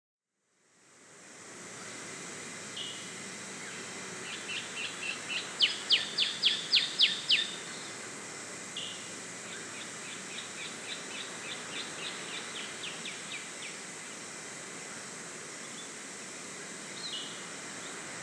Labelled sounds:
Brown-backed Honeyeater (Ramsayornis modestus)
- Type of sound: song
- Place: Russell River NP, Queensland, Australia
- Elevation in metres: 10
- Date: 2020-01-21 08:00